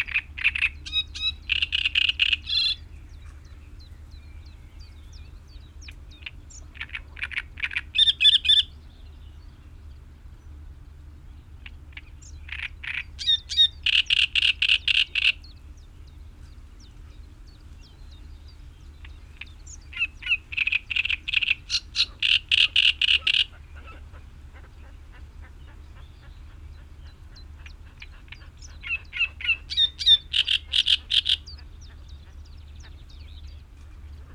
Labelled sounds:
Great Reed Warbler (Acrocephalus arundinaceus)
- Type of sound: song